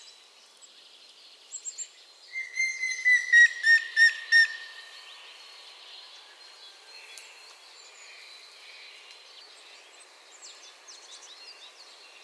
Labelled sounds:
Grey-headed Woodpecker (Picus canus)
- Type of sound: song